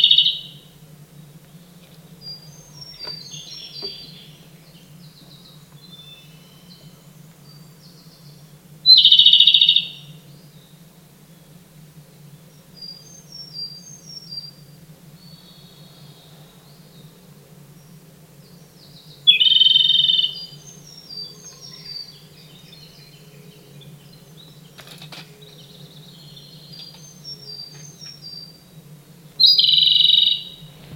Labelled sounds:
Japanese Robin (Larvivora akahige)
- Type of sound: song